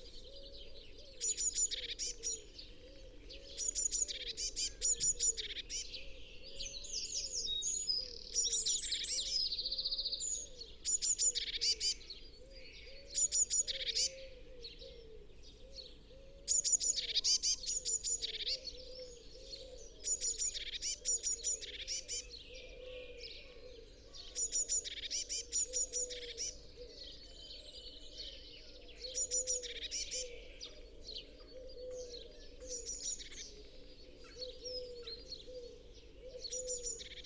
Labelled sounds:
Eurasian Blue Tit (Cyanistes caeruleus)
- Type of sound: song